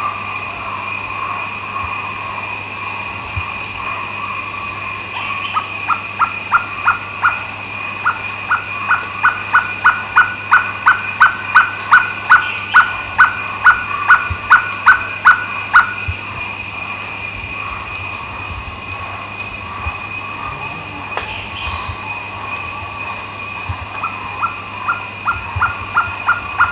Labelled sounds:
Amazonian Trogon (Trogon ramonianus)
- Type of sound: call